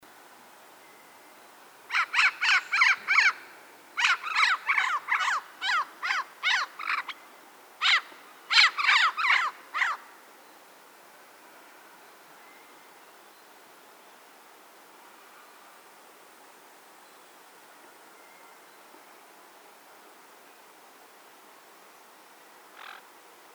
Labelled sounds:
Vinaceous-breasted Amazon (Amazona vinacea)
- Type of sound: call
- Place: Campos do Jordão, SP, Brazil
- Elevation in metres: 1500
- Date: 2002-04-02 17:01
- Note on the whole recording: Horto Florestal. Calls by four birds, perched high in an araucaria